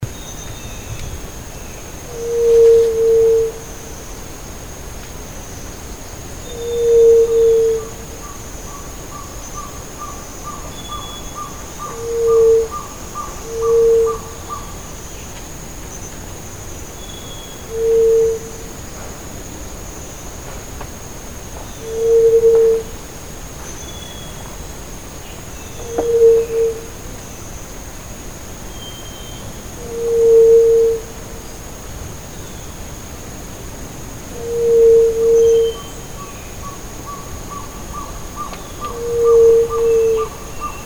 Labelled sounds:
Pallid Dove (Leptotila pallida)
- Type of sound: song
- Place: Pichincha: Río Guaycuyacu, Ecuador
- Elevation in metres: 500
- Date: 2016-11-03 09:10
- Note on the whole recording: Orchard